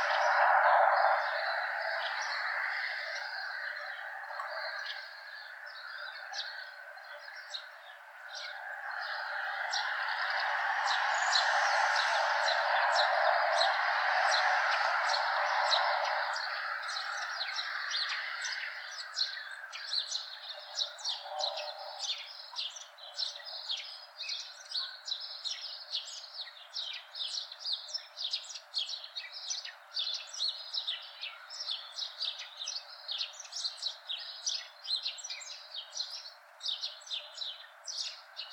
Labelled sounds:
Eurasian Tree Sparrow (Passer montanus)
- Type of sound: song